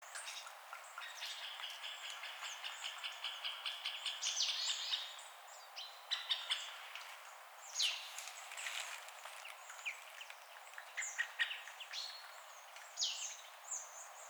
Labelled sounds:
Middle Spotted Woodpecker (Dendrocoptes medius)
- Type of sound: call
- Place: Gmina Iłowo-Osada (near Iłowo-Osada), Działdowo County, Warmian-Masurian Voivodeship, Poland
- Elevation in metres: 150
- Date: 2013-11-07 10:30
- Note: Habitat: wet old forest